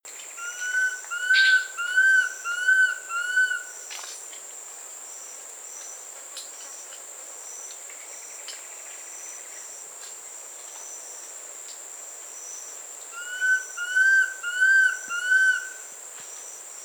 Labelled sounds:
Fasciated Antshrike (Cymbilaimus lineatus)
- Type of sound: song
- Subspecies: intermedius
- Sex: male
- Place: Reserva Natural Palmarí, Rio Javarí, AM, Brazil
- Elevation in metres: 80
- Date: 2018-09-22 10:30